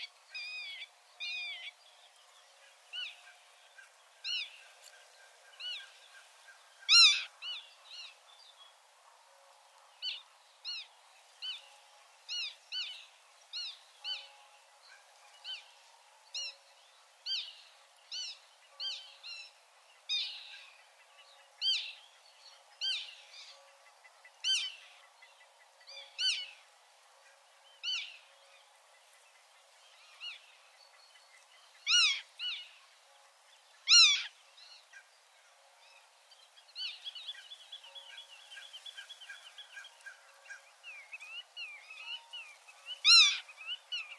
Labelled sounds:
Black-tailed Godwit (Limosa limosa)